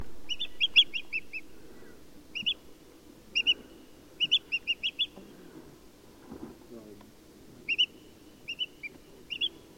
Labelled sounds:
Booted Eagle (Hieraaetus pennatus)
- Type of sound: aerial display, flight call
- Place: Zaamin National Park, Zaamin District, Jizzakh Province, Uzbekistan
- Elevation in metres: 2400
- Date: 2006-05-02